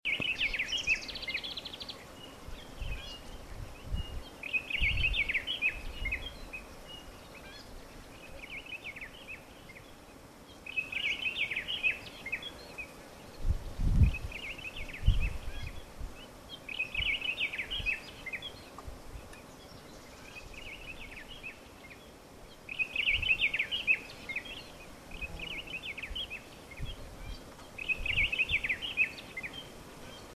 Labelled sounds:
Sombre Greenbul (Andropadus importunus)
- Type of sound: song
- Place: Machakos, Kenya
- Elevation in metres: 2100
- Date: 2012-06-02 15:00
- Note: Ol Doinyo Sabuk National Park